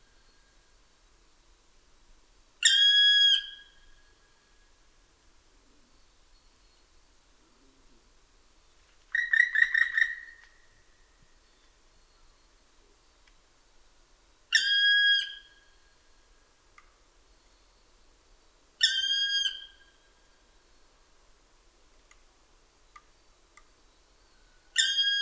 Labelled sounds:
Black Woodpecker (Dryocopus martius)
- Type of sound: song